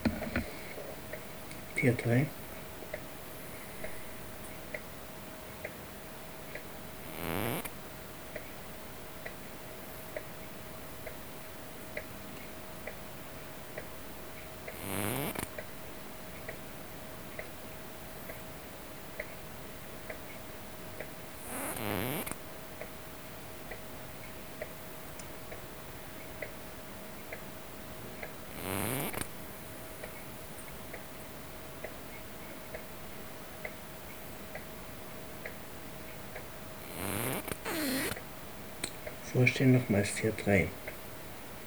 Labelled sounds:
Poecilimon lodosi
- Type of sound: calling song